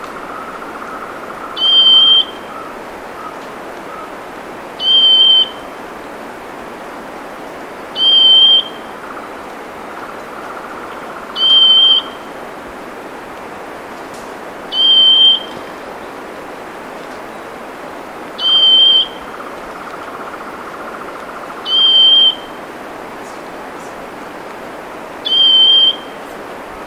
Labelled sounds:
Eyebrowed Wren-Babbler (Napothera epilepidota)
- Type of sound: song
- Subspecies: epilepidota
- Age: adult
- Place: Gunung Gede National Park, Java, Indonesia
- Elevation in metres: 1800
- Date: 2016-04-06 11:00